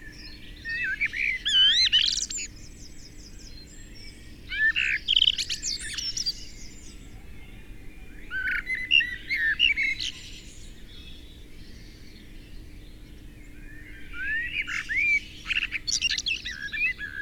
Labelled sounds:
Common Blackbird (Turdus merula)